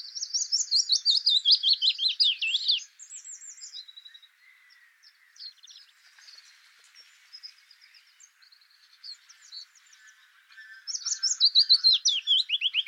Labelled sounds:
Willow Warbler (Phylloscopus trochilus)
- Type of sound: song